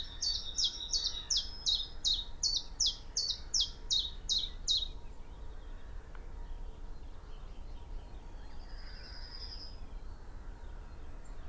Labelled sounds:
Carrion Crow (Corvus corone)